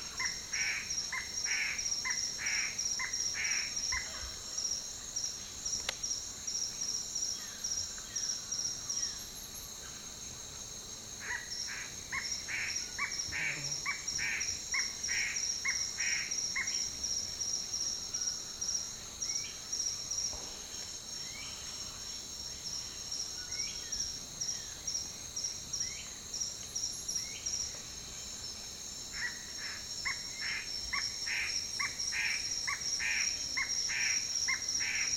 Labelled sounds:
Grey Antbird (Cercomacra cinerascens)